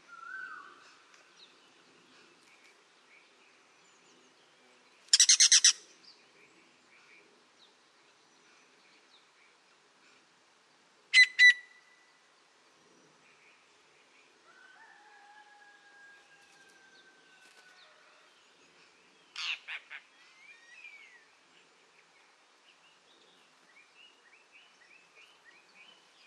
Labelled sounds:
Chestnut-winged Cuckoo (Clamator coromandus)